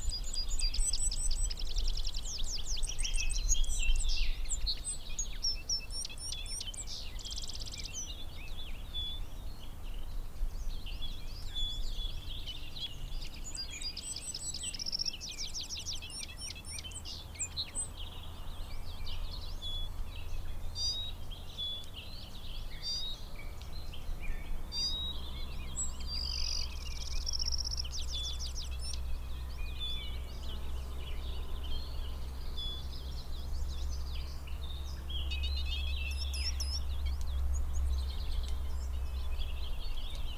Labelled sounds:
Corsican Finch (Carduelis corsicana)